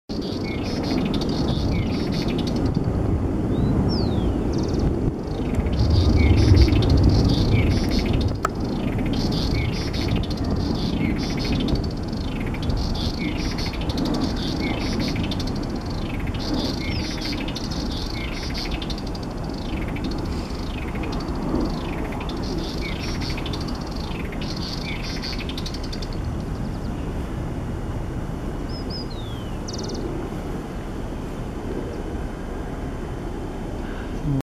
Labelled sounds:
Apolinar's Wren (Cistothorus apolinari)
- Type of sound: song
- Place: Mosquera, Cundinamarca, Colombia
- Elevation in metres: 2500
- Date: 2014-09-09 07:00